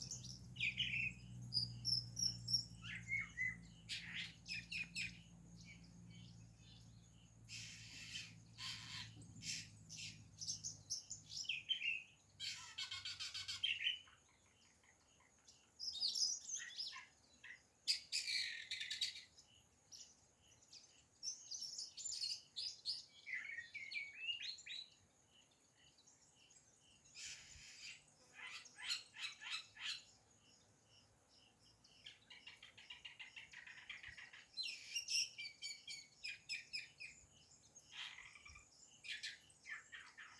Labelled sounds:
Mocking Cliff Chat (Thamnolaea cinnamomeiventris)